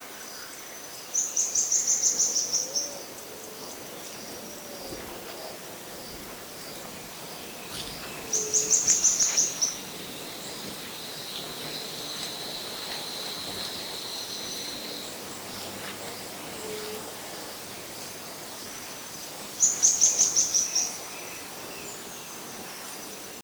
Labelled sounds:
Streaked Xenops (Xenops rutilans)
- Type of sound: song
- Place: Campo Mourão, Paraná, Brazil
- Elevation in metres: 650
- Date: 2014-10-01 18:00